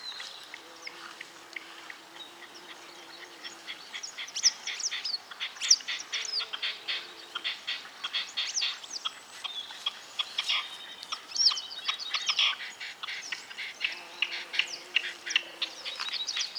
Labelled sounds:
Red-legged Partridge (Alectoris rufa)
- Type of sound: song
- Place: Rogliano, Haute-Corse, Corse, France
- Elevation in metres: 0
- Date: 2023-05-03 09:00